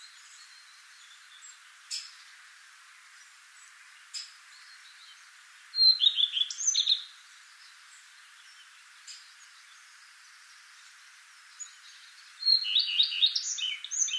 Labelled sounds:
Common Redstart (Phoenicurus phoenicurus)
- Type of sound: Song